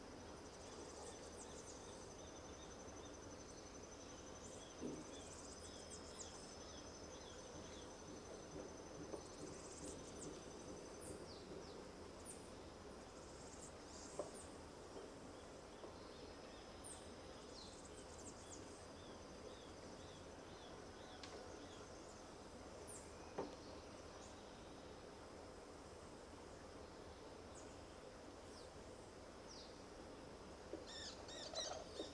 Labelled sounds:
Guayaquil Woodpecker (Campephilus gayaquilensis)